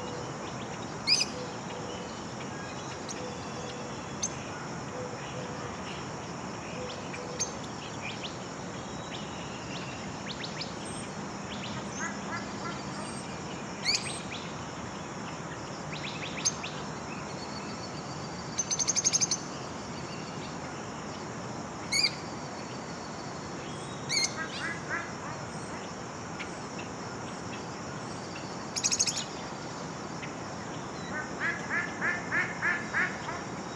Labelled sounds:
Rosy-faced Lovebird (Agapornis roseicollis)
- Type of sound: call